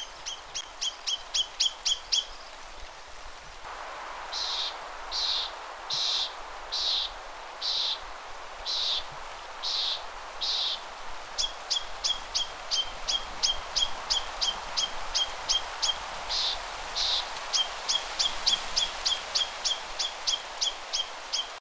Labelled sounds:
Chinese Nuthatch (Sitta villosa)